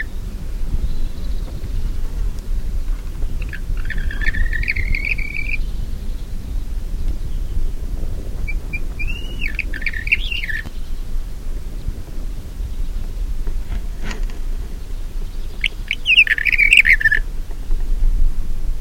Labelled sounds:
Red-rumped Wheatear (Oenanthe moesta)
- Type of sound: song
- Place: Tamaghza, Tozeur, Tunisia
- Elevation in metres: 60
- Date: 2003-03-12 17:00